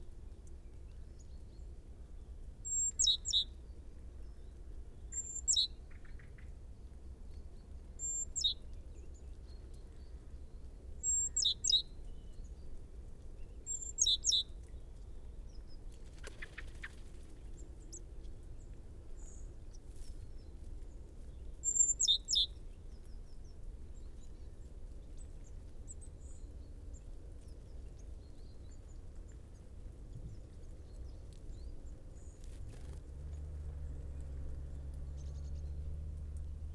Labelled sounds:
Great Tit (Parus major)
- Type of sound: call
- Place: Ryedale District (near West Heslerton), North Yorkshire, England, United Kingdom
- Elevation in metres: 170
- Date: 2017-01-18 08:49
- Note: Great tit call ... not filtered ... parabolic ... background noise ... bird foraging